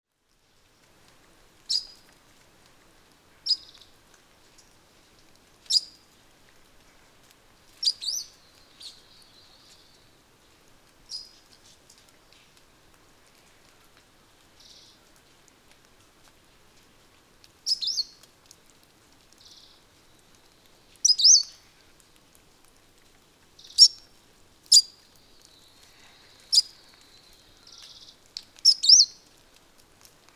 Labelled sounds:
Grey-hooded Warbler (Phylloscopus xanthoschistos)
- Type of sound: call
- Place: George Everest, Uttarakhand, India
- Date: 2019-04-17 10:23